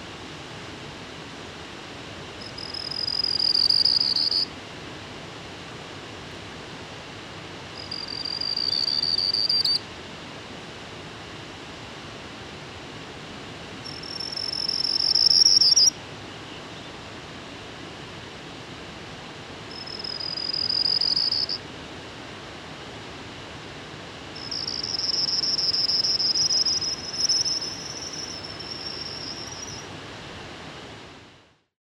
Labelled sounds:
Plumbeous Water Redstart (Phoenicurus fuliginosus)
- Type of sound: song